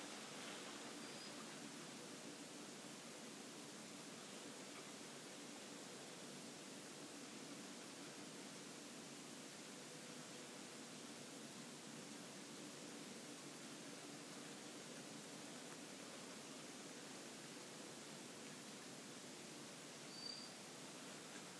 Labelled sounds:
Common Sandpiper (Actitis hypoleucos)
- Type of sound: call, nocturnal flight call
- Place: Knott End-on-Sea, Fylde, Lancashire, England, United Kingdom
- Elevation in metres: 0
- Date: 2016-06-07 01:07